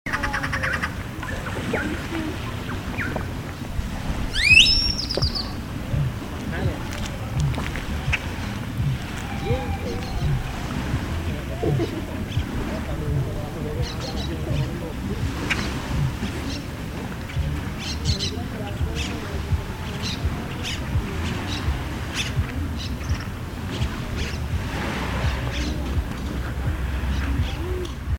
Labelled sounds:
Great-tailed Grackle (Quiscalus mexicanus)
- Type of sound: song
- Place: Coloso, Sucre, Montes de Maria, Colombia
- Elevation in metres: 300
- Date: 2011-08-08 08:00